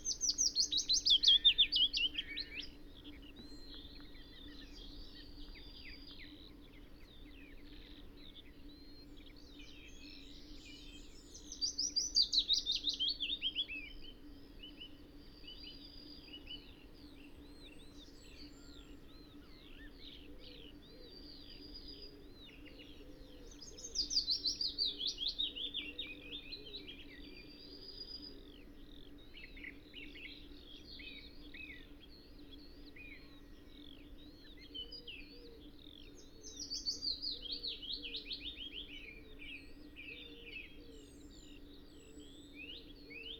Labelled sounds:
Willow Warbler (Phylloscopus trochilus)
- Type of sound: song
- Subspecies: trochilus
- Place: Ryedale District, (near Helperthorpe), North Yorkshire, England, United Kingdom
- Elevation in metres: 80
- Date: 2017-06-05 05:37